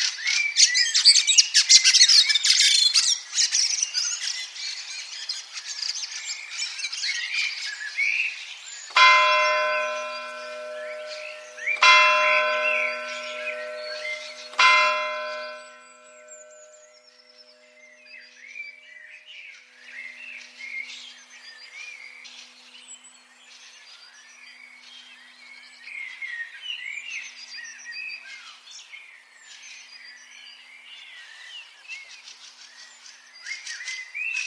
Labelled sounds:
Fieldfare (Turdus pilaris)